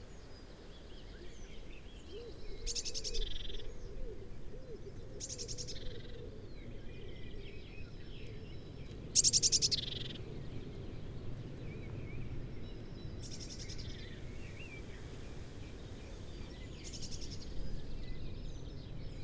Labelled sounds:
Eurasian Blue Tit (Cyanistes caeruleus)
- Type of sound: song